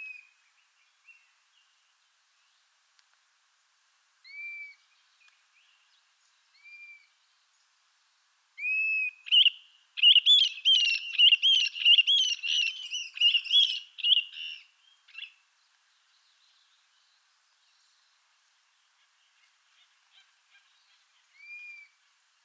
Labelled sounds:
Dusky-capped Flycatcher (Myiarchus tuberculifer)